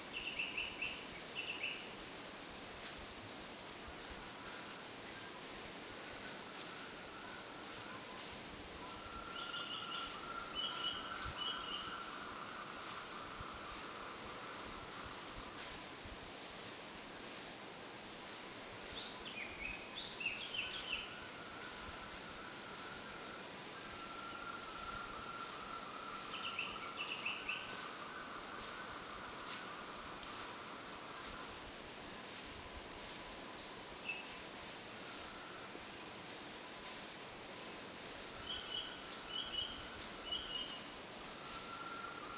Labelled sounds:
Bronzed Drongo (Dicrurus aeneus)